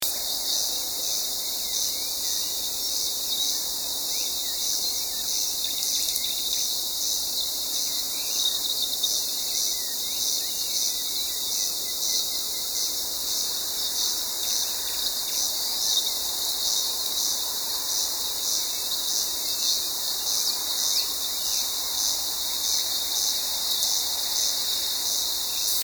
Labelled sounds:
Corn Crake (Crex crex)
- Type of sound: song
- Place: Brännkyrka Kyrka, Sweden
- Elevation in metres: 30
- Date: 2020-05-14 03:14